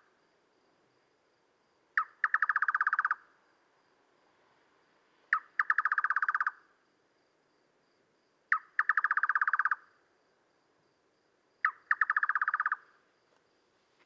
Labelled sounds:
Madagascar Nightjar (Caprimulgus madagascariensis)
- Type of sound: song